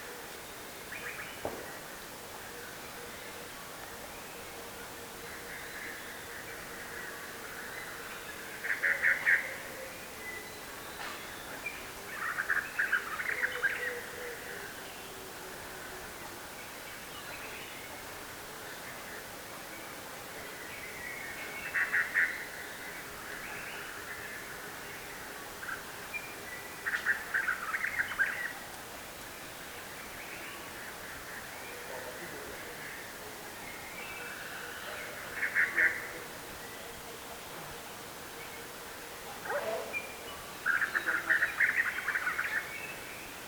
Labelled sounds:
Little Greenbul (Eurillas virens)
- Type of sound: song